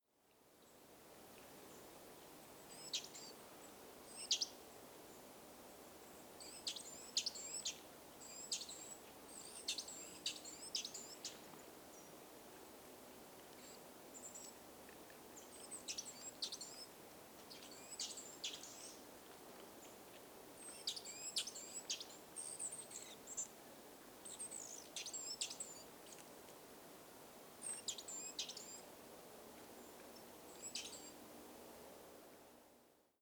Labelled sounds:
Great Tit (Parus major)
- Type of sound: subsong?
- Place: ROD Browarnik (near Tychy), Tychy, śląskie, Poland
- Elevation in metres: 260
- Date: 2021-01-11 14:03